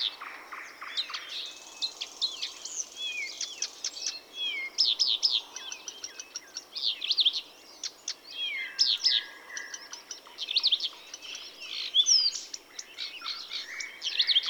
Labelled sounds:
Blyth's Reed Warbler (Acrocephalus dumetorum)